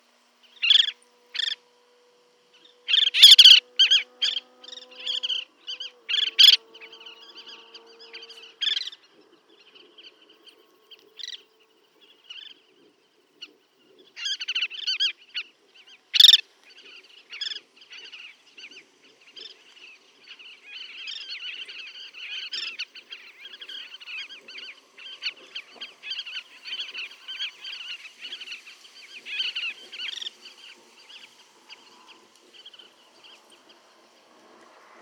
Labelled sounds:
Collared Pratincole (Glareola pratincola)
- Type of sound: call, flight call
- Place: Arles, Bouches-du-Rhône, Provence-Alpes-Côte d'Azur, France
- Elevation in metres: 0
- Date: 2017-07-09 16:00